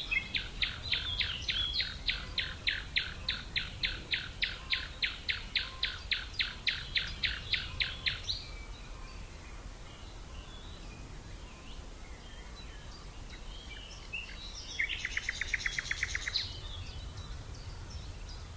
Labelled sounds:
Common Nightingale (Luscinia megarhynchos)
- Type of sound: song